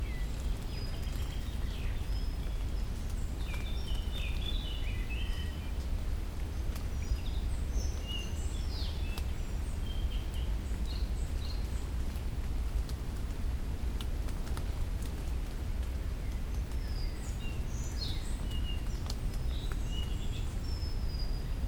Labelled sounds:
Collared Flycatcher (Ficedula albicollis)
- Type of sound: song
- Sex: male
- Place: Forest at Little Danube, cadastre of Tureň, Senec District, Bratislava Region, Slovakia
- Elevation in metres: 130
- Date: 2015-05-06 19:00
- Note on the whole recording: no filtering, no modified, part of long term accoustic monitoring